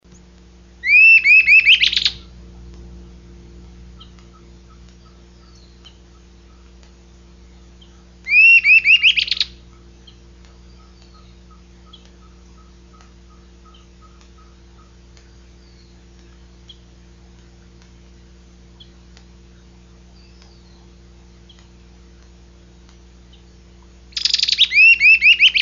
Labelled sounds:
Red-billed Scythebill (Campylorhamphus trochilirostris)
- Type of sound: song
- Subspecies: major
- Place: Caatinga Vegetation at Parnamirin, west of state of Pernambuco, Brazil
- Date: 2004-07-09 06:30